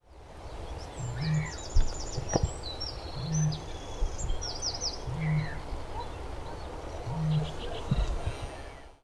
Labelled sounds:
Eurasian Bittern (Botaurus stellaris)
- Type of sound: song
- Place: Broadland (near Strumpshaw), Norfolk, England, United Kingdom
- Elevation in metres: 0
- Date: 2017-05-11 07:30